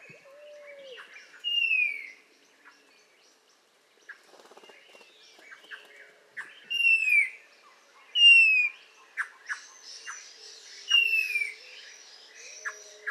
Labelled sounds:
Rufous-backed Thrush (Turdus rufopalliatus)
- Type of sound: alarm call